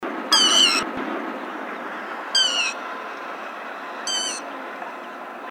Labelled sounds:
Yellow-wattled Lapwing (Vanellus malabaricus)
- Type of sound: flight call
- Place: East of Bhuj, Kutch, Gujarat (approx location), India
- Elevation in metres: 110
- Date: 2014-01-18 18:29